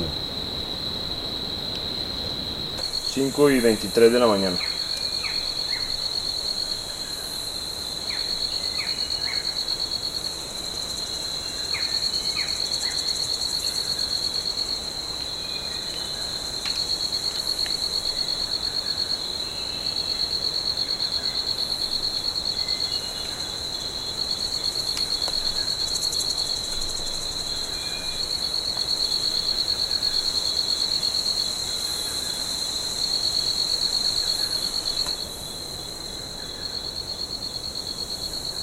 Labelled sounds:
Wattled Guan (Aburria aburri)
- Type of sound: song